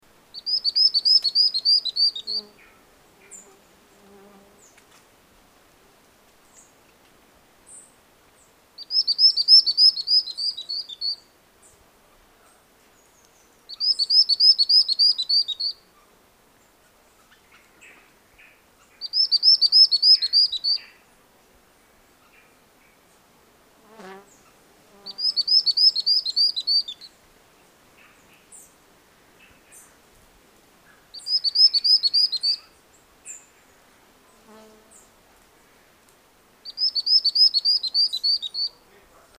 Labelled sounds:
White-bibbed Antbird (Myrmoderus loricatus)
- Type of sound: song
- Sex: male
- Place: Caraça Sanctuary Private Reserve, Catas Altas, Minas Gerais, Brazil
- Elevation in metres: 1300
- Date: 2015-08-08 14:30